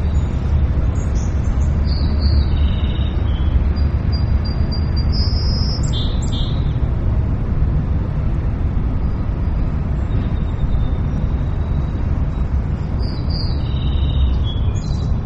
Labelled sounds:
Song Sparrow (Melospiza melodia)
- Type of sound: song